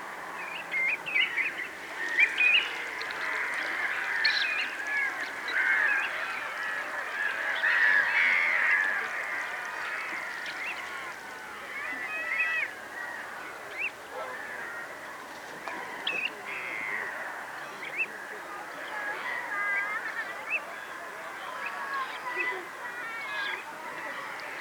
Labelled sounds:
Common Ringed Plover (Charadrius hiaticula)